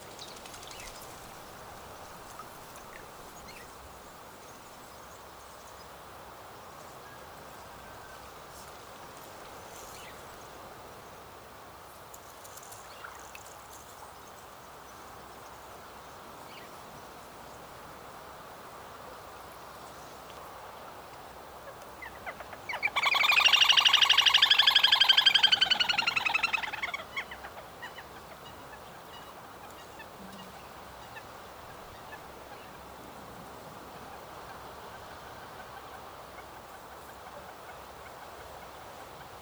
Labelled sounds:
Little Grebe (Tachybaptus ruficollis)
- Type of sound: call